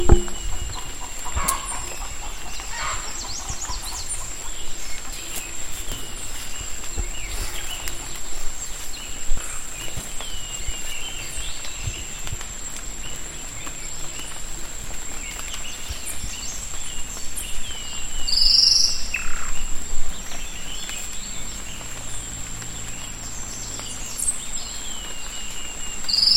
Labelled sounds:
Cinnamon Becard (Pachyramphus cinnamomeus)
- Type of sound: song
- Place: vereda Pajonal, Anorí, Antioquia, Colombia
- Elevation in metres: 1100
- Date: 2016-04-05 07:00
- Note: One male seen and heard in a dawn chorus at forest edge of foothill forest near to Porce III dam. Recording distance was 15 meters